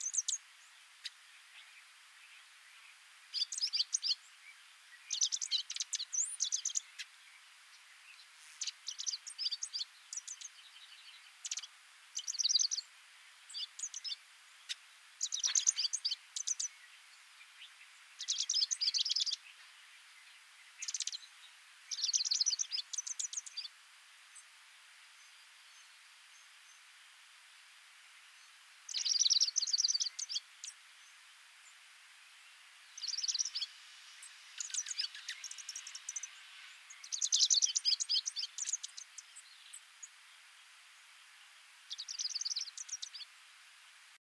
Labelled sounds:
Dark-eyed Junco (Junco hyemalis)
- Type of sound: subsong